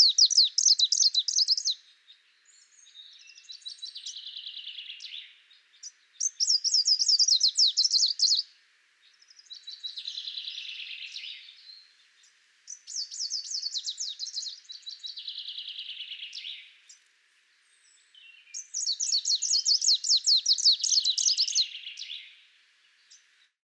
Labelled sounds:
Greenish Warbler (Phylloscopus trochiloides)
- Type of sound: song